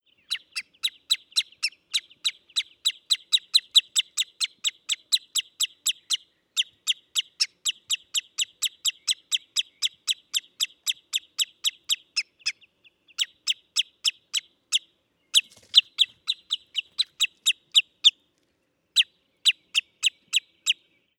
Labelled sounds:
Wood Sandpiper (Tringa glareola)
- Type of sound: alarm call
- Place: Sörmyran, Lycksele Municipality, Västerbottens län, Sweden
- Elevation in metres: 300
- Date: 2019-06-16 23:00